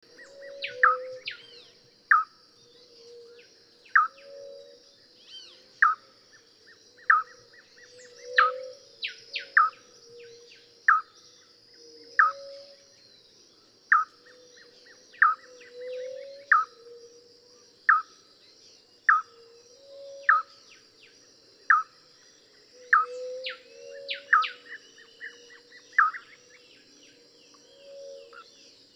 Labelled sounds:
Band-tailed Nighthawk (Nyctiprogne leucopyga)
- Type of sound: song
- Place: Munoz, Apure, Venezuela
- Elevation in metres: 80
- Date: 2009-02-24 06:30